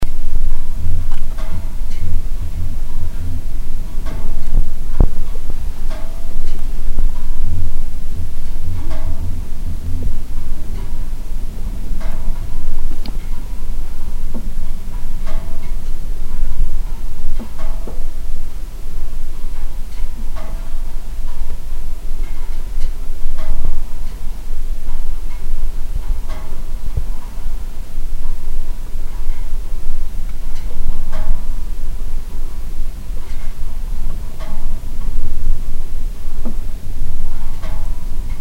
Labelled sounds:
Dusky Grouse (Dendragapus obscurus)
- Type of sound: boom song
- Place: Hayden, CO, about 8 km NE, United States
- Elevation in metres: 2150
- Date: 2010-04-22 18:15
- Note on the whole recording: Male sitting beside road and performing song (possibly in response to imitation?). Pinging of vehicle in background. Tail was not raised, and air sacs not visible when not singing. When singing, white fringes to sacs easily seen. Sound very quiet (not audible to human ear at the distance of about 10m)